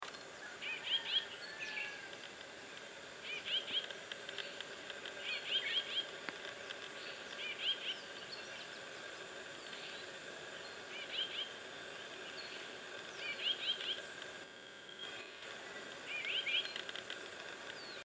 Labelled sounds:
Yellow-browed Bulbul (Acritillas indica)
- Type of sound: call
- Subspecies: indica
- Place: Mhadei Wildlife Sanctuary, North Goa, Goa, India
- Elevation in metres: 110
- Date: 2014-06-09 11:00